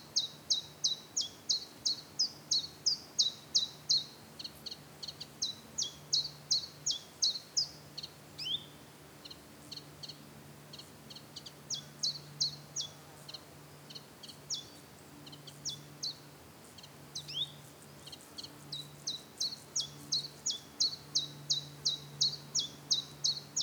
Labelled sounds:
Common Chiffchaff (Phylloscopus collybita)